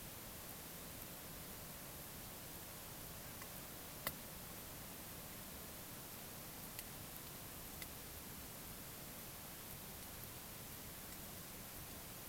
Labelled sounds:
Black-crowned Night Heron (Nycticorax nycticorax)
- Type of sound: nocturnal flight call